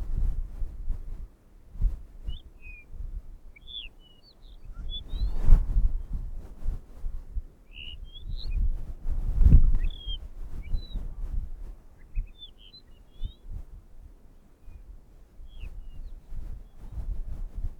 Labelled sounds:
Dupont's Lark (Chersophilus duponti)
- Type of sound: song